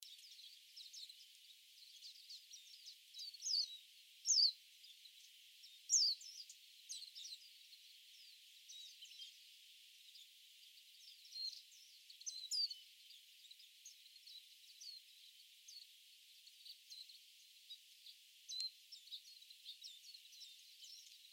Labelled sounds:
Warbling White-eye (Zosterops japonicus)
- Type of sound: call
- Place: Kahuku, Honolulu County, Hawaii, United States
- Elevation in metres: 0
- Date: 2014-12-27 07:30